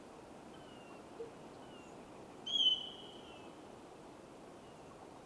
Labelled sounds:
Grey Plover (Pluvialis squatarola)
- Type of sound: call, flight call, nocturnal flight call
- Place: Filey, North Yorkshire, England, United Kingdom
- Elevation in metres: 40
- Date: 2020-11-09 04:00